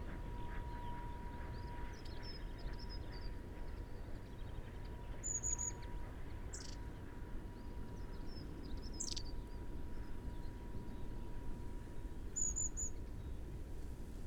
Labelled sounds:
Long-tailed Tit (Aegithalos caudatus)
- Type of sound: call